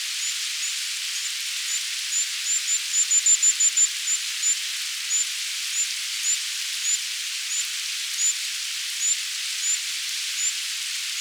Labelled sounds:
Brown Dipper (Cinclus pallasii)
- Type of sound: begging call
- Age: adult, juvenile
- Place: Nainital (near Kuna Khet), Kumaon Division, Uttarakhand, India
- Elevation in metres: 550
- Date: 2023-02-13 17:00
- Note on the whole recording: 3 birds on rocks in Kosi river near Kumeria, one fully grown juvenile food begging